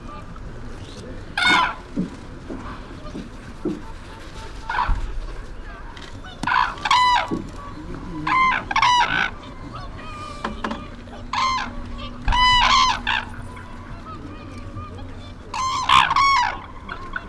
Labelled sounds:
Red-crowned Crane (Grus japonensis)